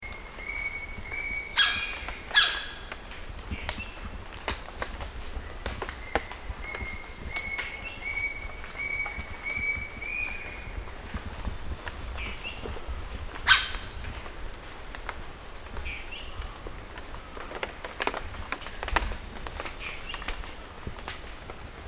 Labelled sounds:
Black-necked Red Cotinga (Phoenicircus nigricollis)
- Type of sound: song
- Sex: male
- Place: Trairão, Para, Brazil
- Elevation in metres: 110
- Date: 2013-09-18 10:30